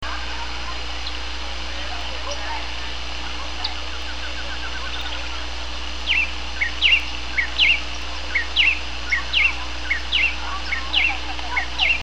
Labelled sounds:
Long-billed Wren (Cantorchilus longirostris)
- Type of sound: song
- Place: Parque Nacional do Catimbau, Buíque, state of Pernambuco, Brazil
- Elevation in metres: 800
- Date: 2006-08-27 8:42